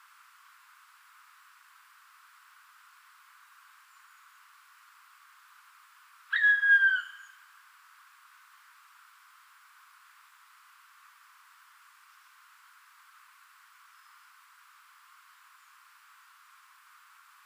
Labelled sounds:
Black Woodpecker (Dryocopus martius)
- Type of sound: call